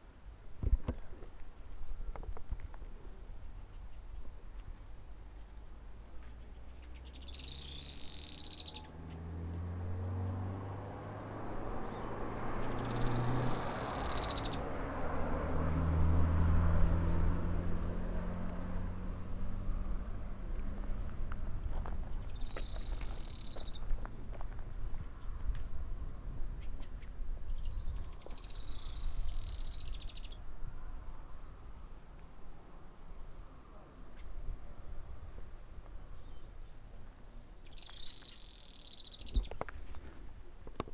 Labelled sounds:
Rusty-vented Canastero (Asthenes dorbignyi)
- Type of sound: song